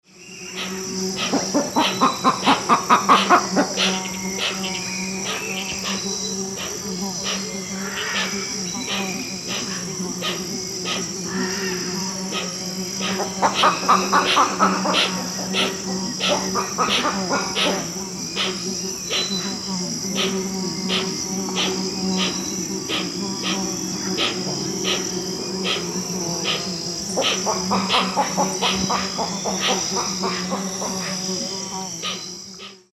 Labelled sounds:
Boat-billed Heron (Cochlearius cochlearius)
- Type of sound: call
- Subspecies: cochlearius
- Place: Orellana: Laguna Añangu ('Napo Wildlife Center'), s-bank Río Napo, Ecuador
- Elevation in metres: 230
- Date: 1995-12-13 7:25